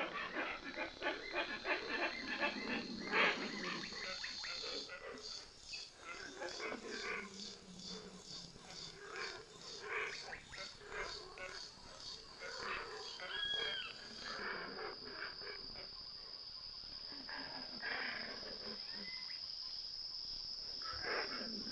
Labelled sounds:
Hoatzin (Opisthocomus hoazin)
- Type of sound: call